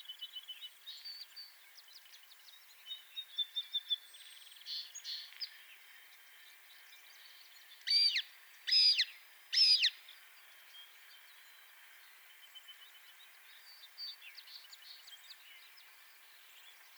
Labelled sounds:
Northern Harrier (Circus hudsonius)
- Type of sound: call